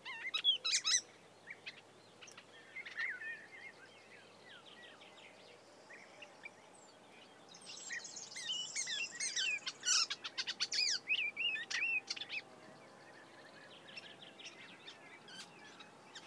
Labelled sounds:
Icterine Warbler (Hippolais icterina)
- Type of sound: song